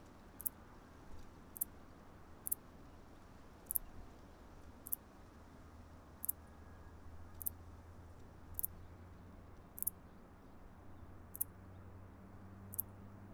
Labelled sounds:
Perez's Saddle Bush-cricke (Parasteropleurus perezii)
- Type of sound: calling song